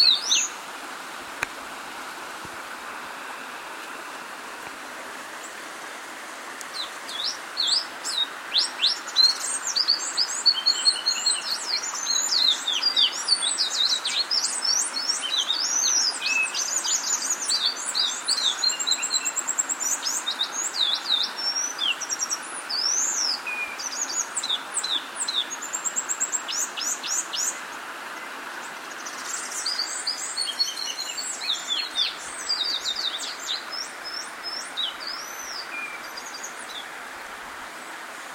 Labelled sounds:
White-rimmed Brushfinch (Atlapetes leucopis)
- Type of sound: song